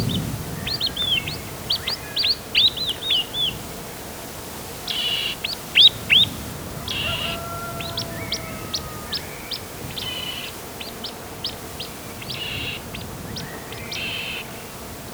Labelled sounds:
Western Rock Nuthatch (Sitta neumayer)
- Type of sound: call, song
- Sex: female, male
- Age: adult
- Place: Cambazli, Silifke, Mersin, Turkey
- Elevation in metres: 950
- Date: 2023-05-05 06:30